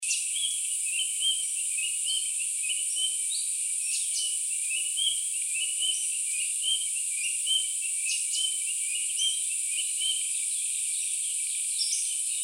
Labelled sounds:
White-starred Robin (Pogonocichla stellata)
- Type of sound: call
- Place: Chowo Forest patch, Nyika NP, Malawi
- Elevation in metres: 2200
- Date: 2017-11-30 10:30